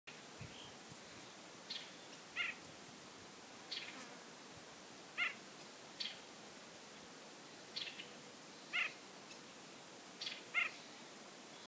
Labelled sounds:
White-breasted Nuthatch (Sitta carolinensis)
- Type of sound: call
- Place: Madera Canyon, Santa Cruz Co., Arizona, United States
- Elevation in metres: 1500
- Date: 2013-06-01 14:00